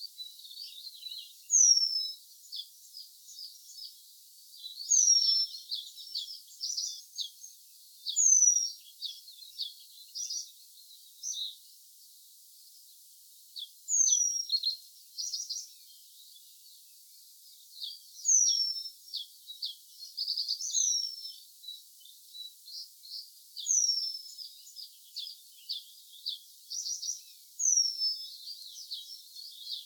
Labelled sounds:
Eurasian Penduline Tit (Remiz pendulinus)
- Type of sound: call
- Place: Gmina Goniądz, moniecki, podlaskie, Poland
- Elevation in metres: 110
- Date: 2019-06-03 12:00